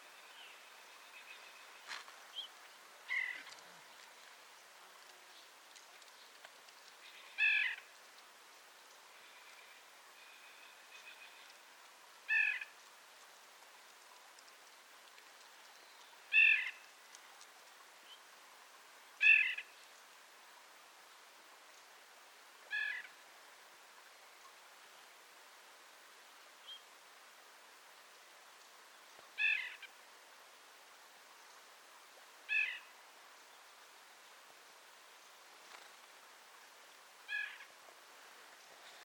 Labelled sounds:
White-breasted Nuthatch (Sitta carolinensis)
- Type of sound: call